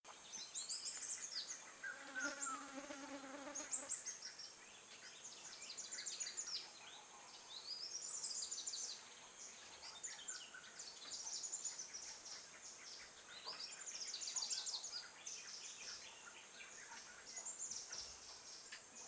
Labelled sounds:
Olive-bellied Sunbird (Cinnyris chloropygius)
- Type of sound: call, song
- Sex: male
- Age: adult
- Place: Lobeke National park, Petite Savana, platform, Cameroon
- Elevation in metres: 420
- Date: 2019-03-14 10:30
- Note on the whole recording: Maybe same pair that I saw these day in the place, always close to the platform